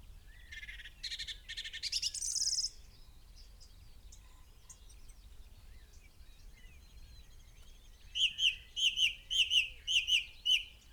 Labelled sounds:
Song Thrush (Turdus philomelos)
- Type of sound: song